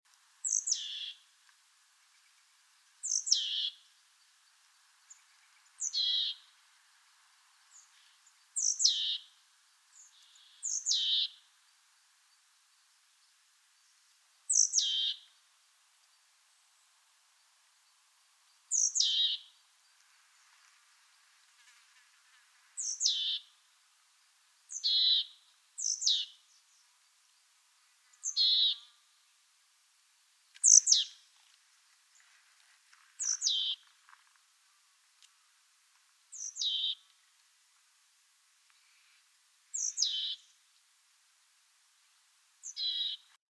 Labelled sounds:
Mexican Chickadee (Poecile sclateri)
- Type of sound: call
- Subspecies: eidos
- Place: Onion Saddle, Chiricahua Mountains, Cochise County, Arizona, United States
- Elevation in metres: 2400
- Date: 2019-10-21 08:48